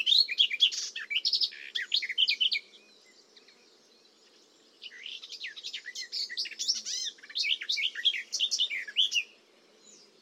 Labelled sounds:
Garden Warbler (Sylvia borin)